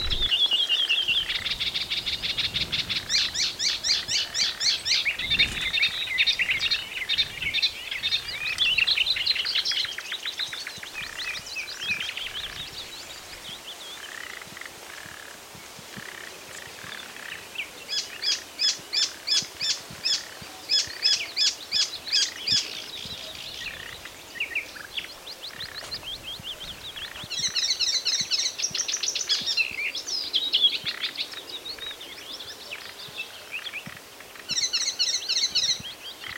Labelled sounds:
Icterine Warbler (Hippolais icterina)
- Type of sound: song
- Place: Castricum, Castricum, Noord-Holland, Netherlands
- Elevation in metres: 0
- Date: 2019-05-29 10:00